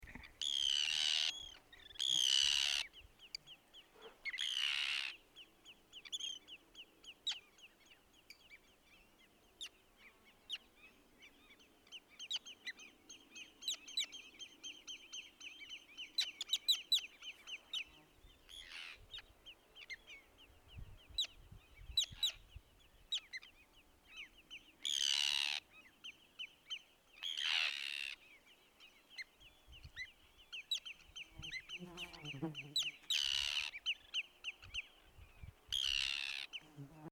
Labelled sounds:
Arctic Tern (Sterna paradisaea)
- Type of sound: alarm call, call, flight call
- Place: Beluga--South Bog, Kenai Peninsula Borough, Alaska, United States
- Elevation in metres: 40
- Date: 2015-06-18 13:30
- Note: Natural vocalizations from several birds in flight. Recording not modified